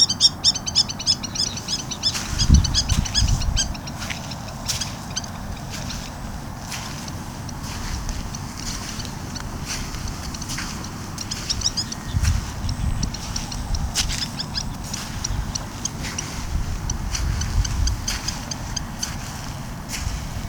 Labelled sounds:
Spur-winged Lapwing (Vanellus spinosus)